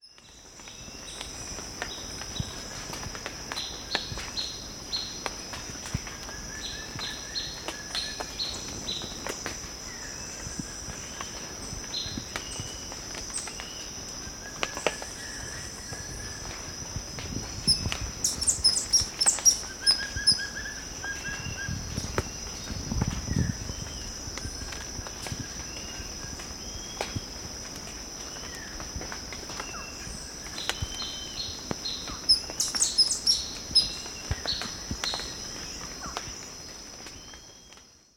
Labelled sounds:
Blackish Pewee (Contopus nigrescens)
- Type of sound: call
- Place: Rio Bigal Biological Reserve, Orellana, Ecuador
- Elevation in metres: 950
- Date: 2022-10-12 16:33